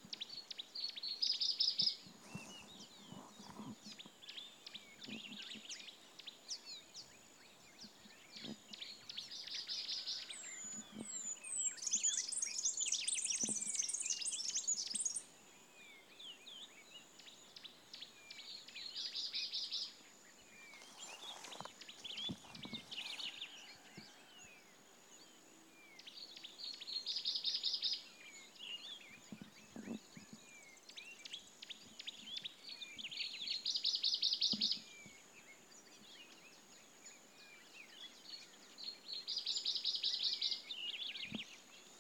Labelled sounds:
Barratt's Warbler (Bradypterus barratti)
- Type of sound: call